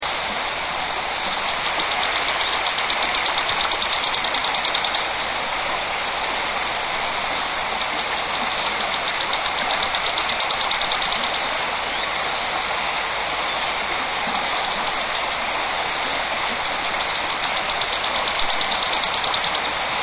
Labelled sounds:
Sharp-tailed Streamcreeper (Lochmias nematura)
- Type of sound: song
- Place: Parque do Zizo, Sao Paulo State, Brazil
- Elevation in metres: 630
- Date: 2005-12-06 6:10